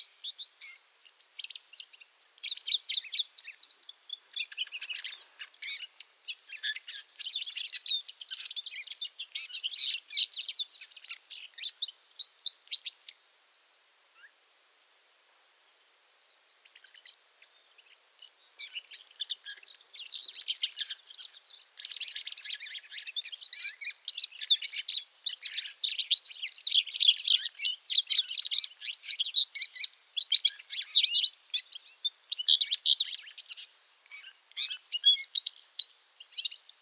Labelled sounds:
Lawrence's Goldfinch (Spinus lawrencei)